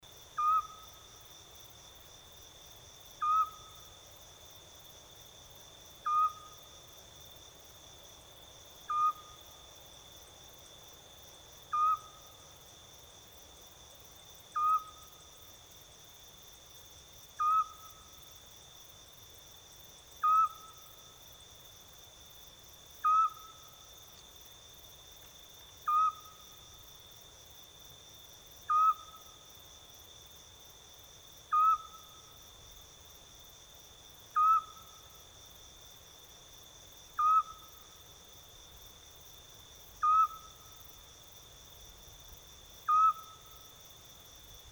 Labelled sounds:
Eurasian Scops Owl (Otus scops)
- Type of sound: song
- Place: Valle del Guadiato (near Villaviciosa de Córdoba), Córdoba, Andalucía, Spain
- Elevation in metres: 320
- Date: 2018-08-12